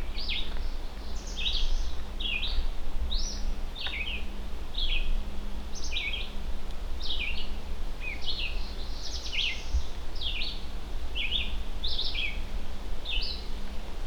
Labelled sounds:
Red-eyed Vireo (Vireo olivaceus)
- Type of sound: song